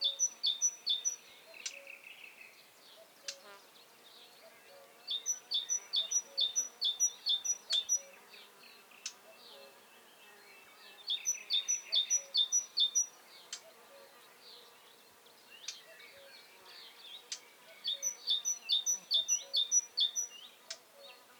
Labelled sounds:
Great Tit (Parus major)
- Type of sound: song